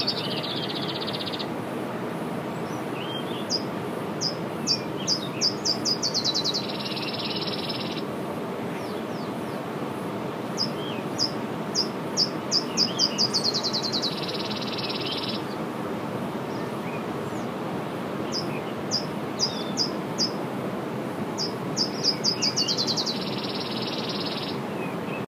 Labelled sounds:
Knysna Warbler (Bradypterus sylvaticus)
- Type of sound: song